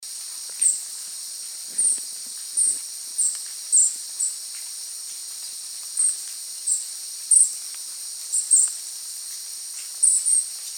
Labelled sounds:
Orange-bellied Flowerpecker (Dicaeum trigonostigma)
- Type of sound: call, trill
- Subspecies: cinereigulare
- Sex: male
- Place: Near waterfall trail, Samar National Park, Eastern Visayas, Philippines
- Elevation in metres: 190
- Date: 2020-02-21 08:27